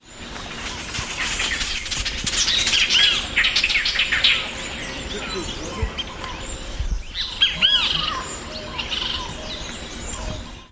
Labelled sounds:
Stripe-backed Wren (Campylorhynchus nuchalis)
- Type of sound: song
- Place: Los Llanos, Apure, Venezuela
- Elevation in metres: 90
- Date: 2011-03-22 00:00